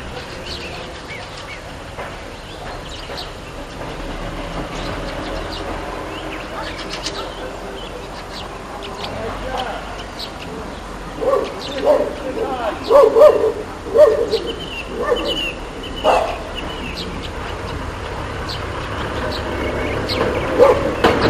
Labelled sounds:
Song Thrush (Turdus philomelos)
- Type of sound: song